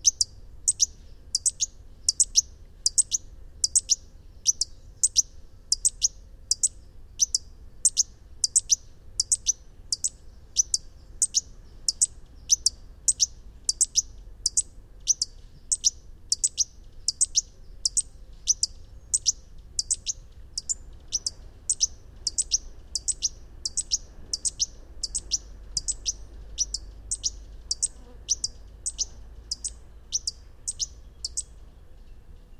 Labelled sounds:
Mexican Violetear (Colibri thalassinus)
- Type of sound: song